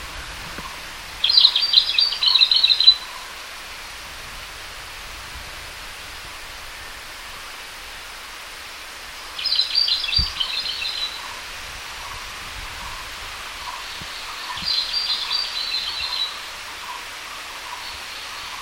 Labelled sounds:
Cream-striped Bulbul (Hemixos leucogrammicus)
- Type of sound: song
- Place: Tapan Road, West Sumatra, Sumatra, Indonesia
- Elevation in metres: 1100
- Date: 2015-03-02 15:30